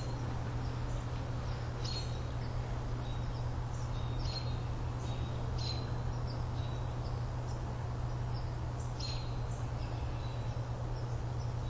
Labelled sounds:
American Robin (Turdus migratorius)
- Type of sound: call